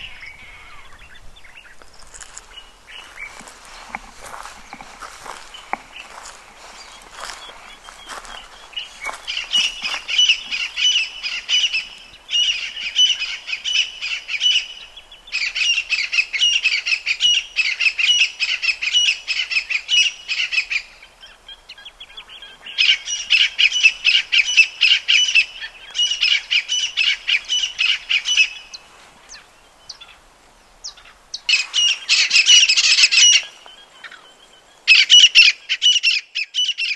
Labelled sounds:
Crested Francolin (Ortygornis sephaena)
- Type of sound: call